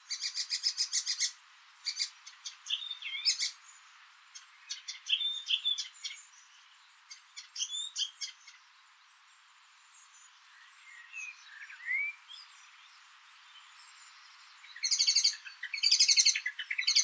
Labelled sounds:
Icterine Warbler (Hippolais icterina)
- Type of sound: song
- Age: adult
- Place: Lauwersoog, Het Hogeland, Groningen, Netherlands
- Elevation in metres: 0
- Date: 2021-06-01 12:30